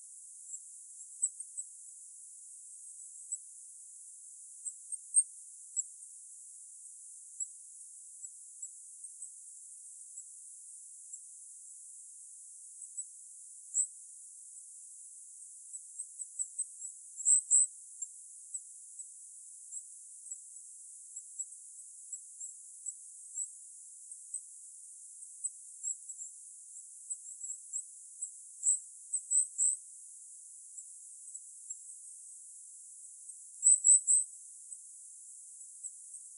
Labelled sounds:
Goldcrest (Regulus regulus)
- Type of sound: call